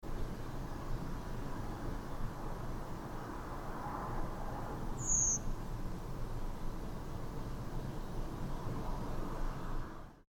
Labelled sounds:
Redwing (Turdus iliacus)
- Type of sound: nocturnal flight call
- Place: Pihlajamäki, Helsinki, Uusimaa, Finland
- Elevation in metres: 40
- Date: 2021-09-22 03:27